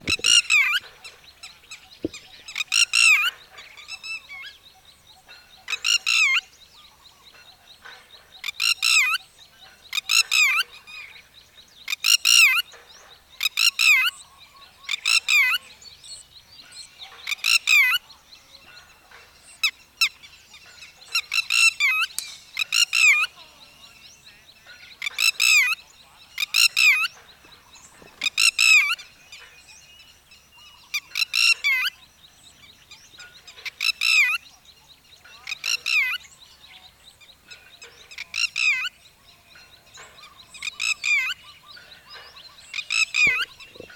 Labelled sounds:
Red-wattled Lapwing (Vanellus indicus)